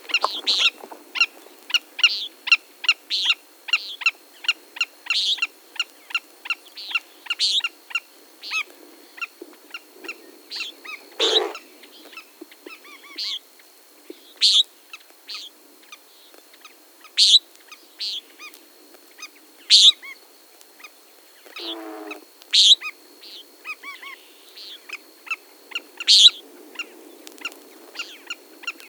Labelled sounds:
Common Nighthawk (Chordeiles minor)